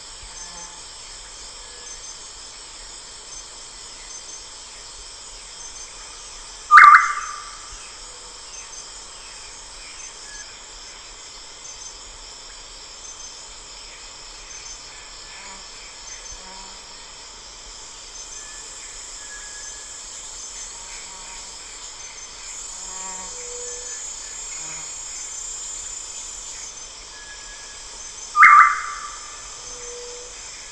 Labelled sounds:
Black-capped Tinamou (Crypturellus atrocapillus)
- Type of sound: song